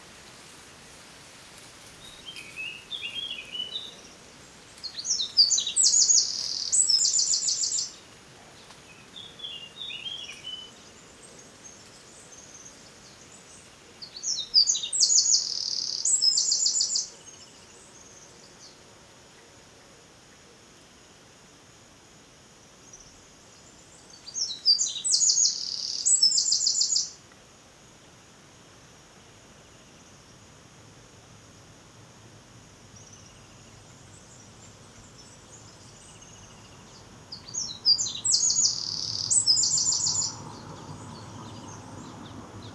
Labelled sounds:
Eurasian Wren (Troglodytes troglodytes)
- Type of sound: song